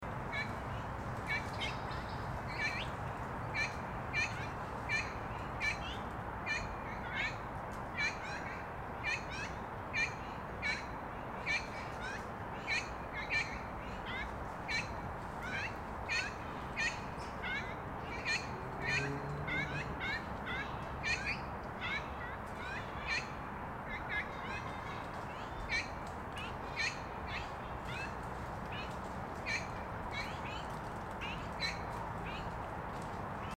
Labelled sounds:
Azure-winged Magpie (Cyanopica cyanus)
- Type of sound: call
- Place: Olympic Forest Park, Beijing, China
- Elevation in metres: 40
- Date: 2021-10-23 17:30